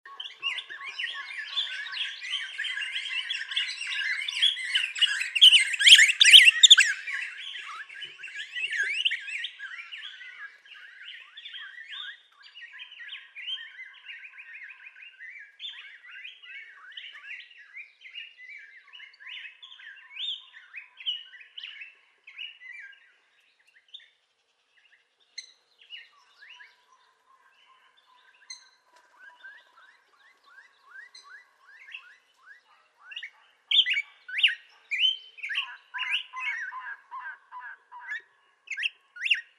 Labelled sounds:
Yellow Grosbeak (Pheucticus chrysopeplus)
- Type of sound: call, song
- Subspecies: dilutus
- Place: Minas Nuevas, Álamos, Sonora, Mexico
- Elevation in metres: 400
- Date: 2018-05-15 05:28
- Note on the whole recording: explosive song competition chase of three to four birds in close pursuit with loud outburst of song from multiple birds at the start, then as they broke up, focused on one pair, of which only the male singing from an exposed perch in a tree; soft flight warble after 0:29; also calls; interval shortened at 1:33; Arroyo Aguamarina